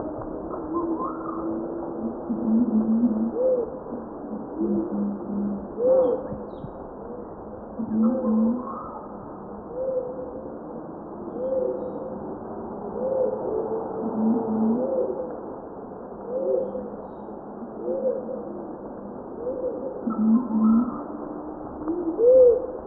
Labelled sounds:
Dark-backed Imperial Pigeon (Ducula lacernulata)
- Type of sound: song
- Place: Danau Rana Mese, Flores, Indonesia
- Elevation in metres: 1200
- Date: 2015-07-18 09:30